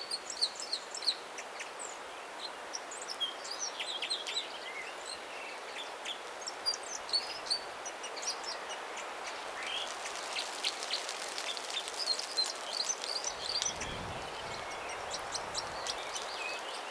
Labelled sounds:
Red Crossbill (Loxia curvirostra)